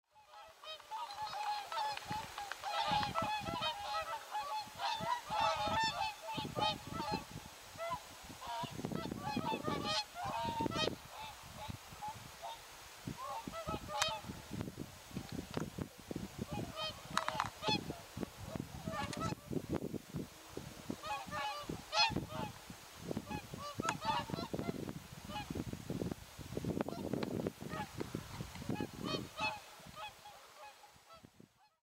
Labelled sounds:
Whooper Swan (Cygnus cygnus)
- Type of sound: call
- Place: Ruotila, Kouvola, Kymenlaakso, Finland
- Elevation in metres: 30
- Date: 2014-12-07 10:46